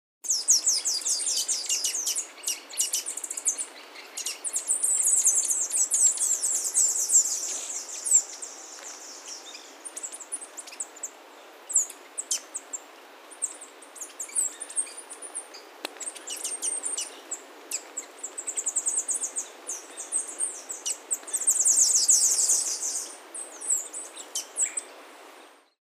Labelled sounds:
Brassy-breasted Tanager (Tangara desmaresti)
- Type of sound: call, song
- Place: São José dos Campos-São Paulo, Brazil
- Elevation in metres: 1500
- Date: 2014-05-04 08:30